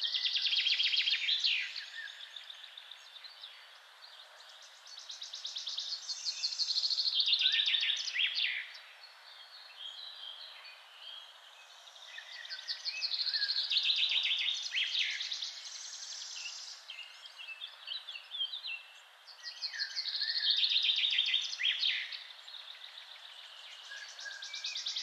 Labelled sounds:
Common Chaffinch (Fringilla coelebs)
- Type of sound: song